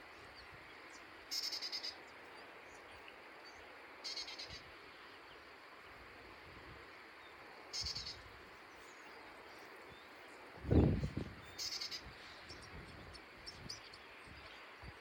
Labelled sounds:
Lesser Whitethroat (Curruca curruca)
- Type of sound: call
- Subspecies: halimodendri
- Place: Bewan, North Ronaldsay, Orkney, Scotland, United Kingdom
- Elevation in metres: 10
- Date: 2022-10-23 14:00